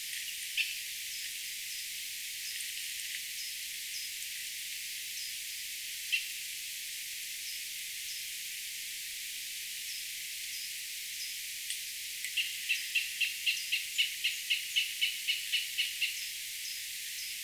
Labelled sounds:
Bicolored Hawk (Accipiter bicolor)
- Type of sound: call
- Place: Guampacha en Sierra de Guasayán, Santiago del Estero, Argentina
- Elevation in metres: 650
- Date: 2021-11-21 19:00
- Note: Parece una llamda de rapaz